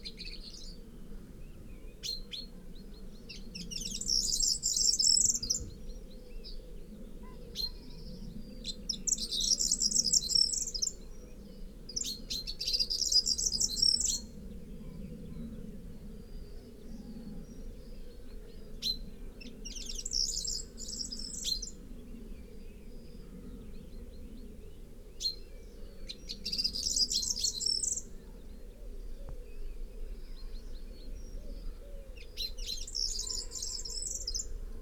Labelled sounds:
Common Chaffinch (Fringilla coelebs)
- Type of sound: call